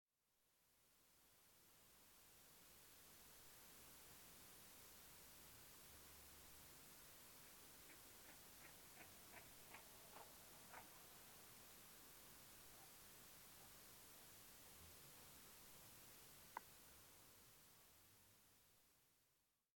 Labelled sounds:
Red-breasted Merganser (Mergus serrator)
- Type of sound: nocturnal flight call
- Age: adult
- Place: Rùm, Highland Council, Scotland, United Kingdom
- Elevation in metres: 10
- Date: 2023-04-19 22:38
- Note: Red-breasted Merganser?